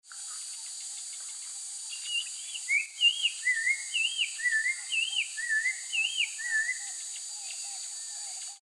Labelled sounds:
Black-crowned Tchagra (Tchagra senegalus)
- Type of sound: song
- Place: Bugungu Airstrip, Murchinson Falls National Park, Uganda
- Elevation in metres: 750
- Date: 2015-03-12 08:35